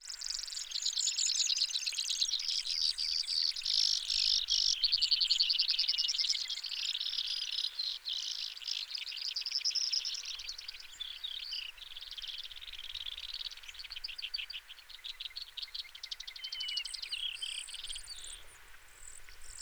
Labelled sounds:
Brewer's Sparrow (Spizella breweri)
- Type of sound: song
- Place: Red Rock Canyon National Conservation Area, Clark County, Nevada, United States
- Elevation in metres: 1100
- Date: 2024-04-18 15:18
- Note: group of birds